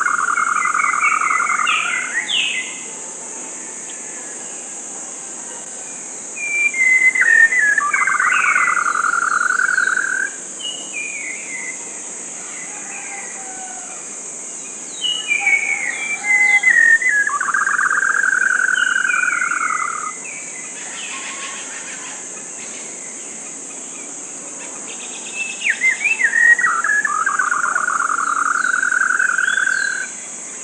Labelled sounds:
White-browed Shama (Copsychus luzoniensis)
- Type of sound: song